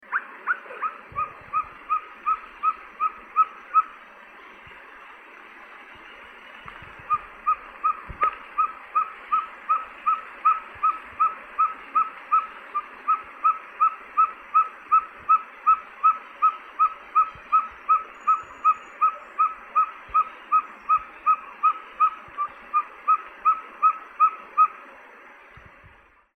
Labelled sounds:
Ferruginous Pygmy Owl (Glaucidium brasilianum)
- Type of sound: song
- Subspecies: ridgwayi
- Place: Bocana de Puriscal, San José, Costa Rica
- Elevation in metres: 650
- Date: 2021-09-17 09:30